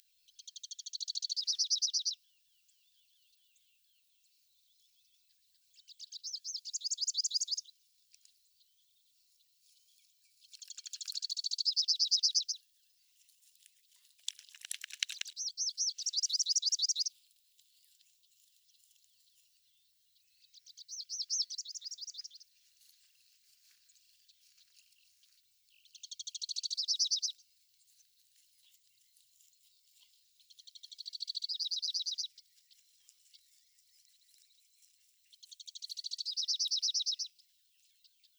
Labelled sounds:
Rufous-capped Warbler (Basileuterus rufifrons)
- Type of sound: song
- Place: San Pablo Etla, San Pablo Etla, Oaxaca, Mexico
- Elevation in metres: 1700
- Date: 2023-06-28 06:38